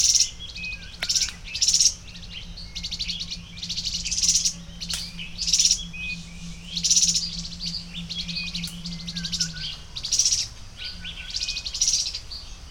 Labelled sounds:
Huet's Fulvetta (Alcippe hueti)
- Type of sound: call
- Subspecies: hueti
- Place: Shangrao, Jiangxi, China
- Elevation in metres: 80
- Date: 2017-04-24 09:00
- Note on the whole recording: Calls from multiple individuals, with the same calls being apparently given in both alarm and contact